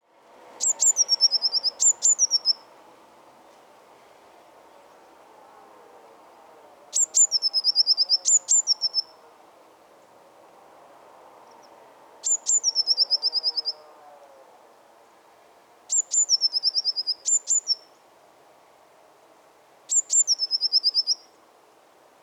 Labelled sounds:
Eurasian Blue Tit (Cyanistes caeruleus)
- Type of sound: alarm call, song
- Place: Cordes-sur-Ciel, Tarn, Occitanie, France
- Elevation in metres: 280
- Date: 2022-01-21 15:30
- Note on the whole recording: High-pass filtered. sd702 + pro mini parabolic + pluggy xlr em272